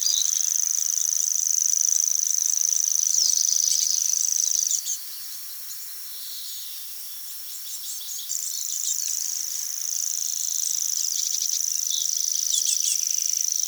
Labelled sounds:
Common Grasshopper Warbler (Locustella naevia)
- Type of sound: song